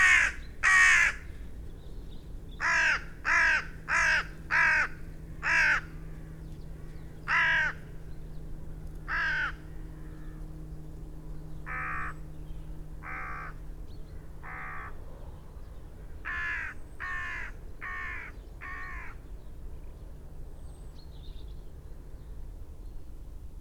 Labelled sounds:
Carrion Crow (Corvus corone)
- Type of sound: call, flight call
- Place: Ryedale District (near West Heslerton), North Yorkshire, England, United Kingdom
- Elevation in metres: 160
- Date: 2017-10-25 09:09